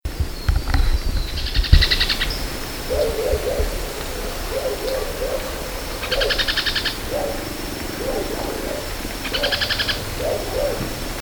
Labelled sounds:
Black-capped Antwren (Herpsilochmus atricapillus)
- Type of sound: call
- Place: Santiago de Chiquitos, Provincia de Chiquitos, Departamento de Santa Cruz, Bolivia
- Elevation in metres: 650
- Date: 2019-05-11 08:13